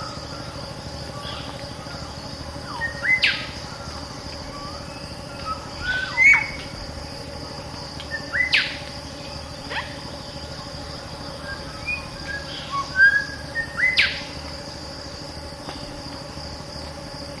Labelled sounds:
Arafura Shrikethrush (Colluricincla megarhyncha)
- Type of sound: song